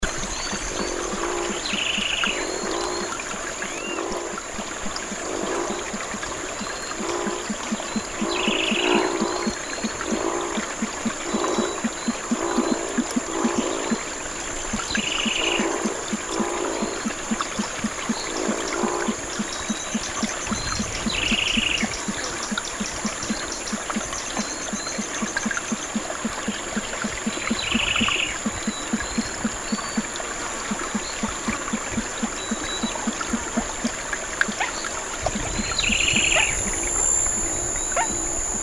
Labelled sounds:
Paint-billed Crake (Neocrex erythrops)
- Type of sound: call
- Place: Road to Mae-da-Lua Private Reserve - Itapaje - State of Ceara, Brazil
- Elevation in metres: 100
- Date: 2009-03-12 14:30